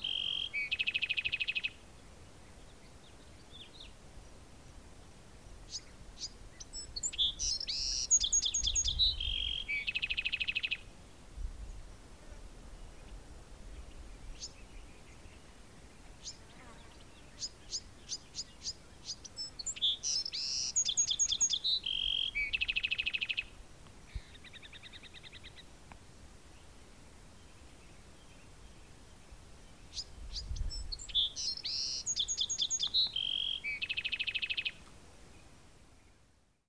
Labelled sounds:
Bewick's Wren (Thryomanes bewickii)